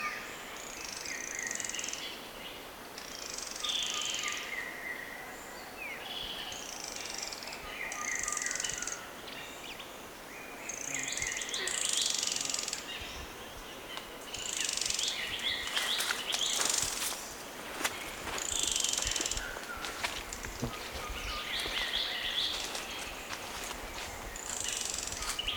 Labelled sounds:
Swynnerton's Robin (Swynnertonia swynnertoni)
- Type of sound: alarm call
- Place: Vikongwa camp and general area, Ndundulu, Udzungwa Mts, Tanzania
- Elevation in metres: 1480
- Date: 2018-11-04 10:42
- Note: Volume increase applied using Audacity. Three birds